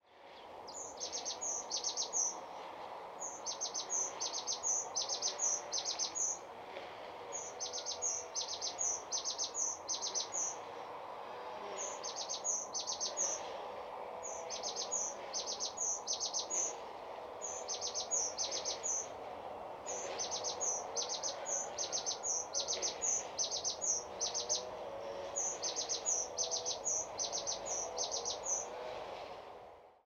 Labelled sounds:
African Blue Tit (Cyanistes teneriffae)
- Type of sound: song
- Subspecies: hedwigae
- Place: Cruz de Los Llanos, Gran Canaria, Spain
- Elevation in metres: 1700
- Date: 2022-12-22 12:00